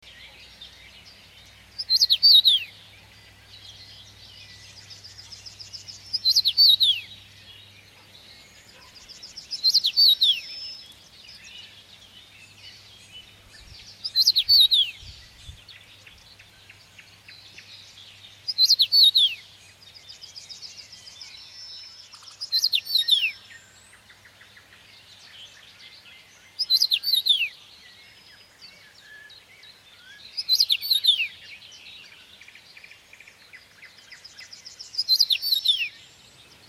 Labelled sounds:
Common Rosefinch (Carpodacus erythrinus)
- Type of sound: song
- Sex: male
- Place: Naliboki State Landscape, Belarus
- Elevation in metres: 170
- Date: 2013-05-28 04:00